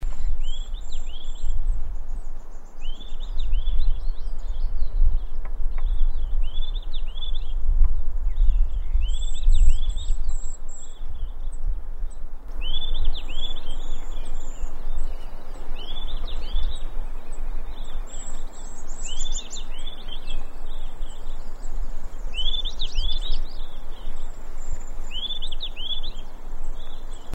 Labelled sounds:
White-browed Bush Robin (Tarsiger indicus)
- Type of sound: song
- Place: Sela Pass, Arunachal Pradesh, India
- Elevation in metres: 3900
- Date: 2011-04-14 08:00
- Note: bird singing was in female plumage